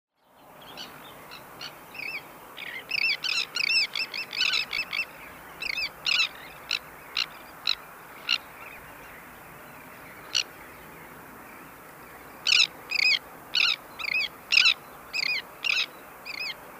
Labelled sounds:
Elegant Tern (Thalasseus elegans)
- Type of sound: flight call
- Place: J Street Marina, Chula Vista, San Diego Co, California, United States
- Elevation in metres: 0
- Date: 2020-06-05 07:00
- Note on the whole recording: a pair in flight display (close side by side flying while rapidly calling) for the first 1:15 of recording, then another pair flight display along with more Elegant Terns flying by